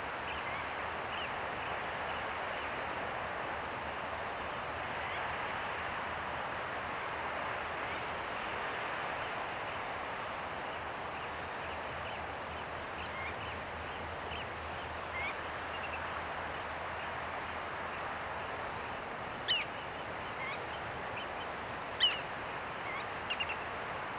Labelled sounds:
Ruddy Turnstone (Arenaria interpres)